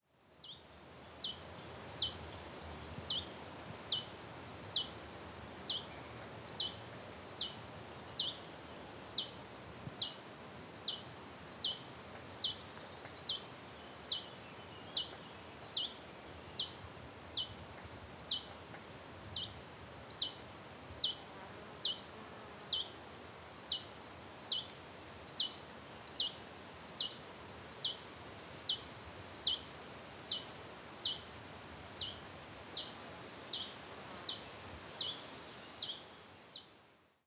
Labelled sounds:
Common Chiffchaff (Phylloscopus collybita)
- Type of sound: call, sweeoo call
- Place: Ludwigsburg (near Tamm), Stuttgart, Baden-Württemberg, Germany
- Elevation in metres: 300
- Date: 2017-06-30 14:30
- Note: Sweeoo call. Deciduous forest, close to edge of forest. High-pass filter 75 Hz 48 dB, 400 Hz 6 dB. Common Chiffchaff (Phylloscopus collybita) sweeoo calls 2017